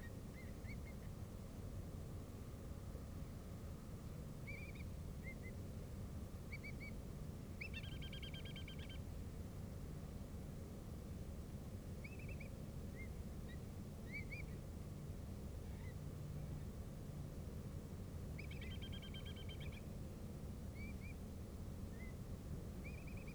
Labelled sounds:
Eurasian Whimbrel (Numenius phaeopus)
- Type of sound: nocturnal flight call